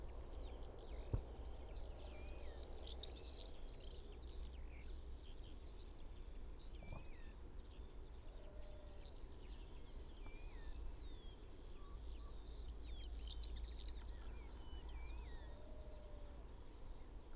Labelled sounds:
Corn Bunting (Emberiza calandra)
- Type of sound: song
- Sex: male
- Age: adult
- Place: Ryedale District, (near Helperthorpe), North Yorkshire, England, United Kingdom
- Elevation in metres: 90
- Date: 2021-04-19 07:12